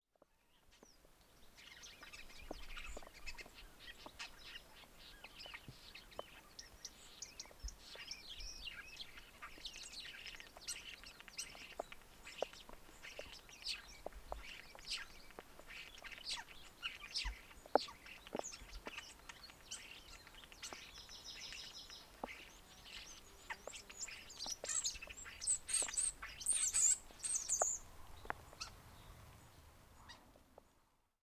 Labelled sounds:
Common Starling (Sturnus vulgaris)
- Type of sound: song
- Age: adult
- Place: Rosapenna, Ireland
- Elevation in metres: 10
- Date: 2021-07-06 08:00
- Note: Singing bird from telegraph post on damp morning with drizzle